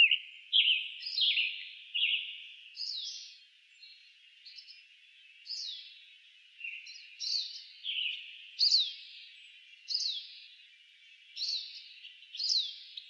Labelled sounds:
Western Tanager (Piranga ludoviciana)
- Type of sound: song